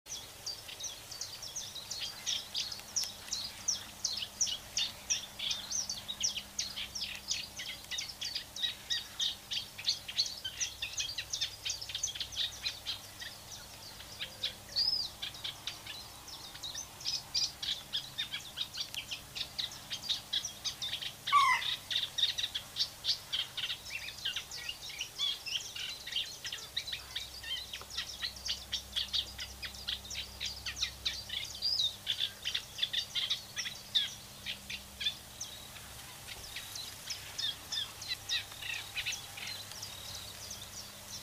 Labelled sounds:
African Reed Warbler (Acrocephalus baeticatus)
- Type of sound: song
- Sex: male
- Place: brazo del este, sevilla, andalucía, Spain
- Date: 2016-01-22
- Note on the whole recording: Parte 1 de 2. Songscape de carricero común. Seguramente el mismo pájaro que el recogido en los audios XC299347 y XC299346 aunque no es seguro. En cualquier caso esta especie es una rareza en invierno y en ambas ocasiones se ha grabado en el mismo lugar. Este ecosistema consiste en una serie de campos de arroz irrigados por canales algunos de los cuales disponen de vegetación riparia y que es donde se desarrolla la mayor diversidad de aves. También hay almajares y zonas valdías